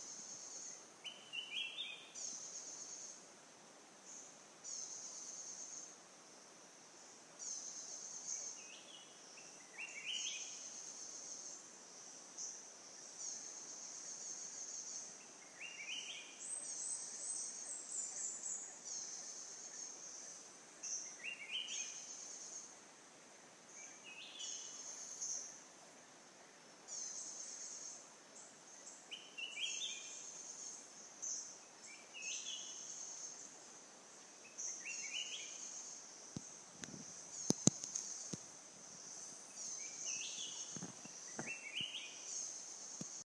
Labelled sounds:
Black-crested Bulbul (Rubigula flaviventris)
- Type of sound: song